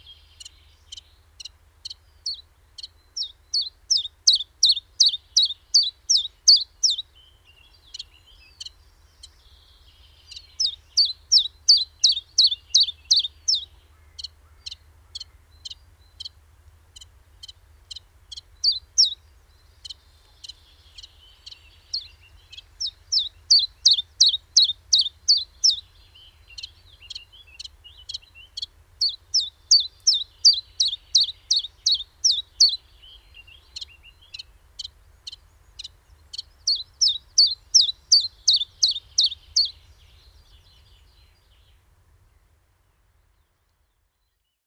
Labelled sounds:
Common Chiffchaff (Phylloscopus collybita)
- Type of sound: song